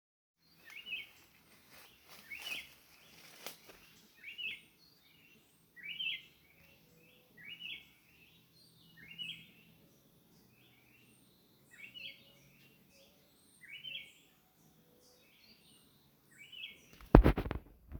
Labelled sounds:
Grey-breasted Wood Wren (Henicorhina leucophrys)
- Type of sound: song
- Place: Vda. Las Colonias, Fonseca, La Guajira, Colombia
- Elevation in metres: 1500
- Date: 2021-02-14 13:01